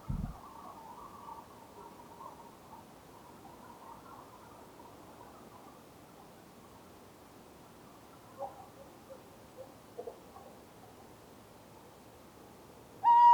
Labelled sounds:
Tawny Owl (Strix aluco)
- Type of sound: song